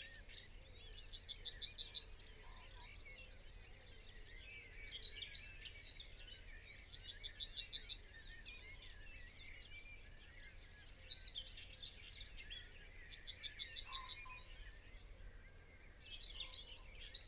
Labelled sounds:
Yellowhammer (Emberiza citrinella)
- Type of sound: song